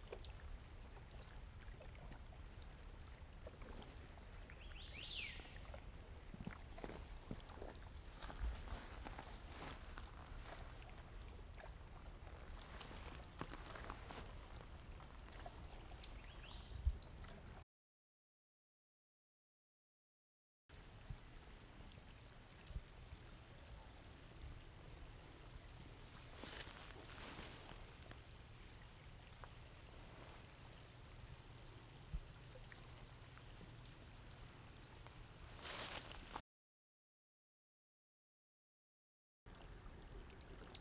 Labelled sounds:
Taiwan Cupwing (Pnoepyga formosana)
- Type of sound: song